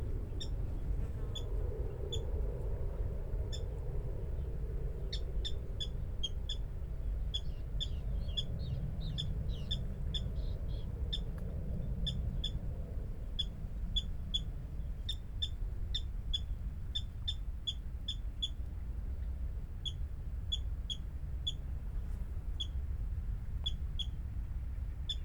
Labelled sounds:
Water Rail (Rallus aquaticus)
- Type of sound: call
- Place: Gmina Zator (near Palczowice), oświęcimski, małopolskie, Poland
- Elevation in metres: 2
- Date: 2016-08-26 11:00